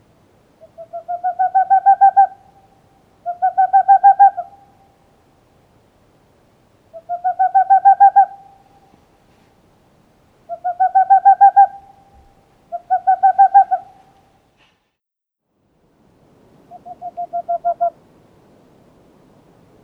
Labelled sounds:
Boreal Owl (Aegolius funereus)
- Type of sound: song